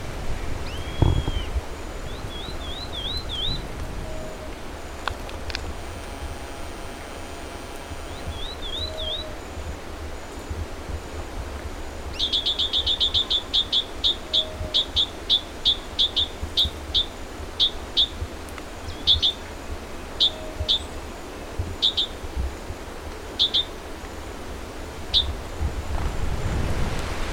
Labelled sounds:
Rose-breasted Chat (Granatellus pelzelni)
- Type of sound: call, song
- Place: Caracaraí, Roraima, Brazil
- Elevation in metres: 80
- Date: 2018-01-27 06:30